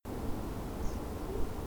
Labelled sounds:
European Pied Flycatcher (Ficedula hypoleuca)
- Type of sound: flight call, night flight call
- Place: Tarnos, Landes, Nouvelle-Aquitaine, France
- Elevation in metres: 40
- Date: 2019-08-03 04:00
- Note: Filter use : amplify 15dB